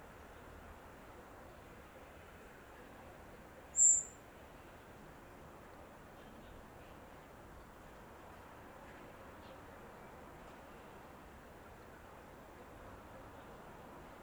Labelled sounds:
Grey-backed Thrush (Turdus hortulorum)
- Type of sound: call